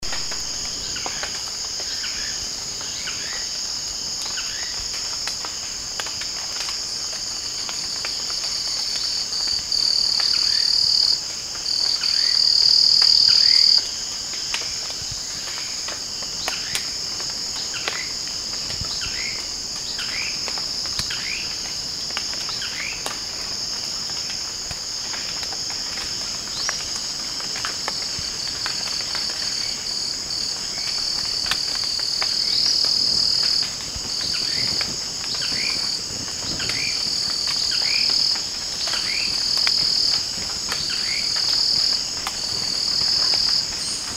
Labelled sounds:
Blue-crowned Manakin (Lepidothrix coronata)
- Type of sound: song
- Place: San Lorenzo, Loreto, Peru
- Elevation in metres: 160
- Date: 2013-06-19 07:30